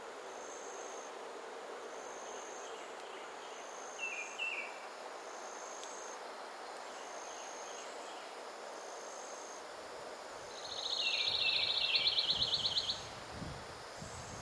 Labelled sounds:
Pine Warbler (Setophaga pinus)
- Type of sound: song